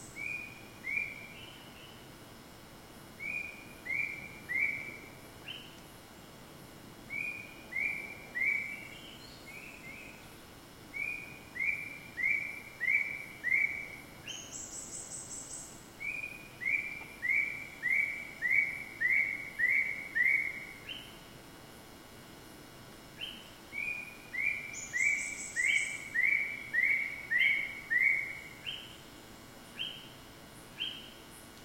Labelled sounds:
Rusty-breasted Cuckoo (Cacomantis sepulcralis)
- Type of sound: song